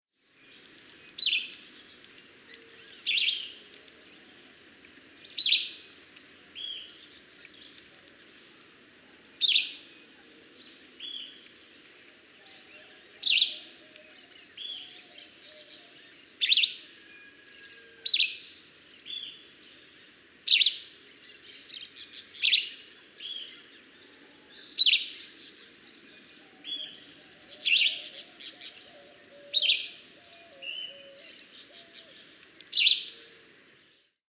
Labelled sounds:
Yellow-green Vireo (Vireo flavoviridis)
- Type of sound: song
- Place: Guacimo road north of Tarcoles river, Puntarenas, Costa Rica
- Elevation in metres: 10
- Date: 2010-03-24 05:45
- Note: (Background: White-winged Dove)